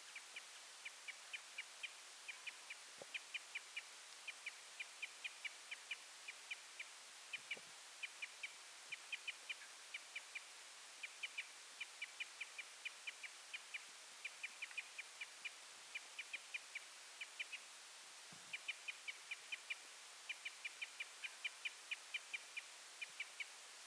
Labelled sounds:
Red Crossbill (Loxia curvirostra)